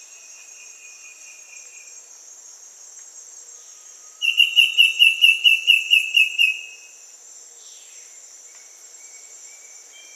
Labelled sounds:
Allpahuayo Antbird (Percnostola arenarum)
- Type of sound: song